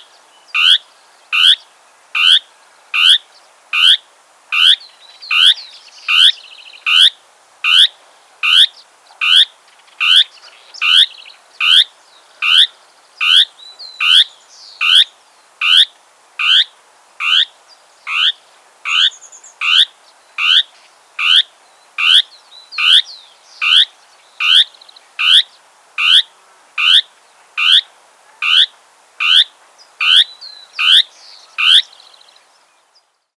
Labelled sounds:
Dusky Tapaculo (Scytalopus fuscus)
- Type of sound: song